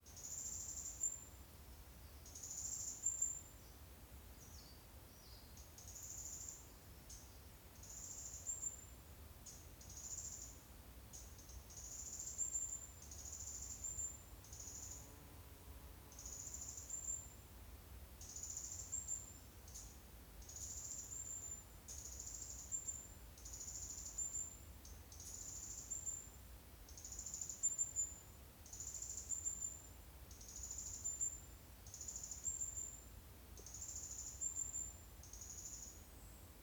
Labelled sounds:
Fire-breasted Flowerpecker (Dicaeum ignipectus)
- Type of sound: call, song
- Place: Tea-Horse Ancient Road, Puer, Yunnan, China
- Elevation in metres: 1500
- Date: 2024-01-19 11:00